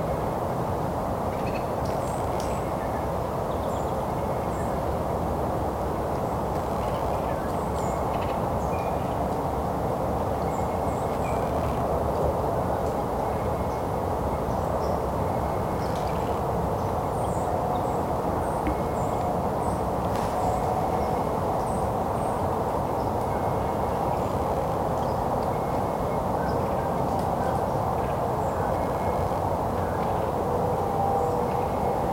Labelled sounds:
Red-headed Woodpecker (Melanerpes erythrocephalus)